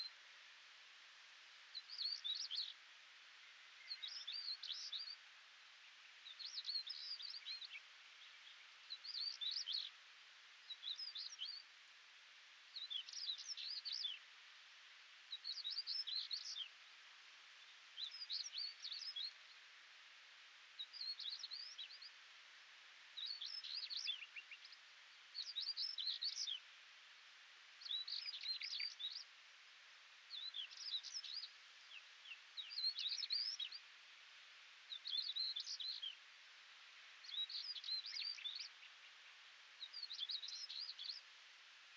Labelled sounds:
European Stonechat (Saxicola rubicola)
- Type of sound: song